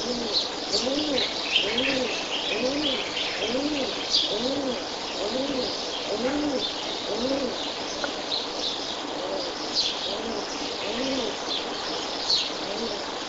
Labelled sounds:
Rock Dove (Columba livia)
- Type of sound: call